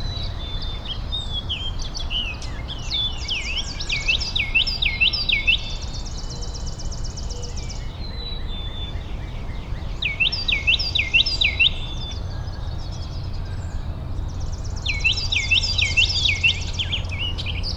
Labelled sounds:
Carolina Wren (Thryothorus ludovicianus)
- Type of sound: song